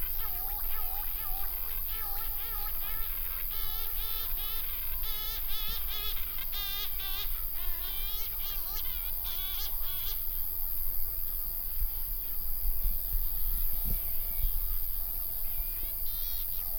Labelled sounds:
Cory's Shearwater (Calonectris borealis)
- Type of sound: flight call